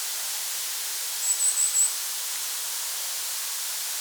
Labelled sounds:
Goldcrest (Regulus regulus)
- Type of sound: nocturnal flight call
- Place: Wetteraukreis (near Frankfurt am Main), Darmstadt, Hessen, Germany
- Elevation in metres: 120
- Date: 2020-10-18 01:30
- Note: maybe Regulus spec.?